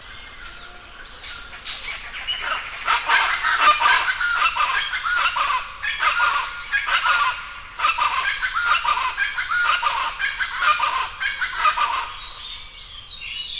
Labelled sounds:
Plain Chachalaca (Ortalis vetula)
- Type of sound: song
- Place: Uxpanapa road, Vera Cruz, Mexico
- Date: 2001-03-18 06:45
- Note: ID certainty 100%. (Archiv. tape 124 side A track 2 seq. A)